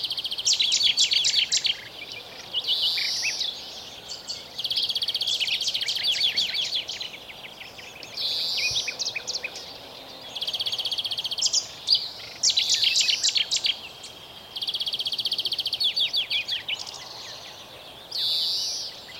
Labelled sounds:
European Greenfinch (Chloris chloris)